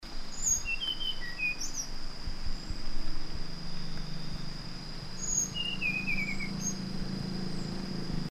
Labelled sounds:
Sulawesi Blue Flycatcher (Cyornis omissus)
- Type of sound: song
- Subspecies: omissus
- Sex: male
- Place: Sulawesi; Sedoa Valley, Indonesia
- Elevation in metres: 1250
- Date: 2011-08-09 12:15